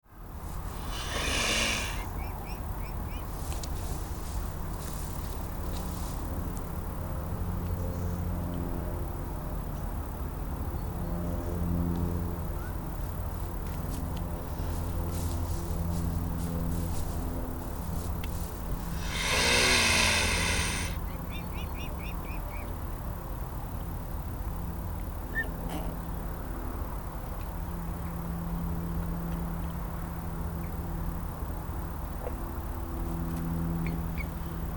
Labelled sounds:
Mute Swan (Cygnus olor)
- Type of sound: call
- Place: Send, Surrey, England, United Kingdom
- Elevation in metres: 20
- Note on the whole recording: Hissing at the recordist